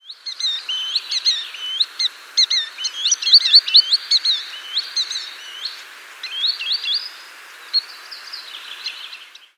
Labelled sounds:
Green Sandpiper (Tringa ochropus)
- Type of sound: song
- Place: Järpen, Åre Municipality, Jämtlands län, Sweden
- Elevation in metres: 320
- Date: 2018-05-06 05:30